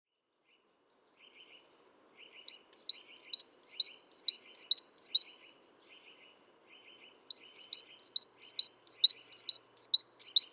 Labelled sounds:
Great Tit (Parus major)
- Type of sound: song
- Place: Källedalen, Fröstorp, Tibro, Västergötland, Sweden
- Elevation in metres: 140
- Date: 2016-04-10 14:34